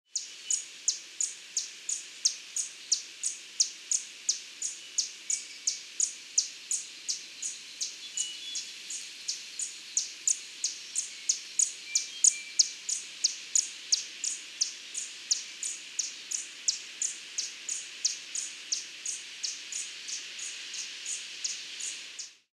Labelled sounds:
Lesser Violetear (Colibri cyanotus)
- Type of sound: song
- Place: Cerro Colorado, Panama
- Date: 2015-02-28 8:00